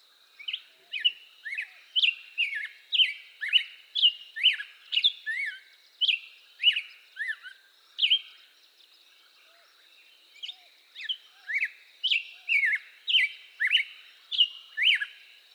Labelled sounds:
Black-headed Grosbeak (Pheucticus melanocephalus)
- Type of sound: song